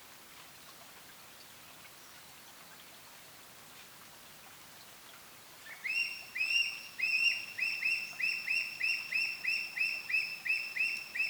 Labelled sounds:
Black Hawk-Eagle (Spizaetus tyrannus)